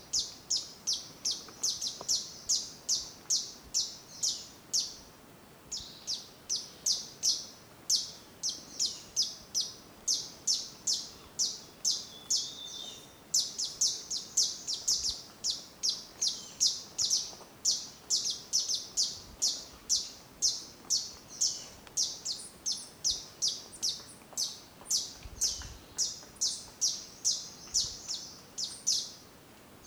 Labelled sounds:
Brown Violetear (Colibri delphinae)
- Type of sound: song